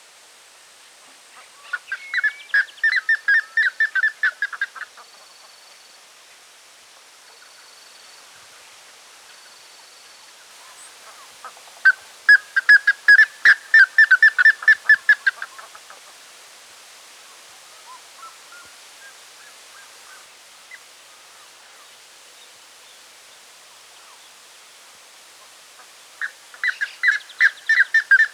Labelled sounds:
Plumbeous Ibis (Theristicus caerulescens)
- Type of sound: duet, song
- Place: Fazenda Rio Negro, Rio Negro, Aquidauana, Mato Grosso do Sul, Brazil
- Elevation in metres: 115
- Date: 1999-06-01 7:50
- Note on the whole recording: DCB 256-11